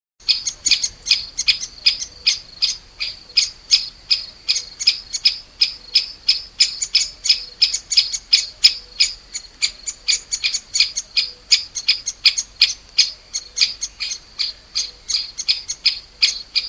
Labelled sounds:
Great Spotted Woodpecker (Dendrocopos major)
- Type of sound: begging call, call
- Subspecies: pinetorum
- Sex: male
- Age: juvenile
- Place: Dabravata, Strelcha, Pazardzhik Province, Bulgaria
- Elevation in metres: 480
- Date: 2015-06-03 19:29